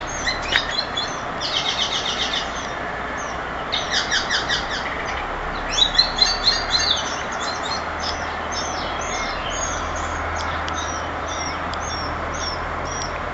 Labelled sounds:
Carib Grackle (Quiscalus lugubris)
- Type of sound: song
- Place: Timotes, Venezuela
- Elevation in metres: 2220
- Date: 2011-03-13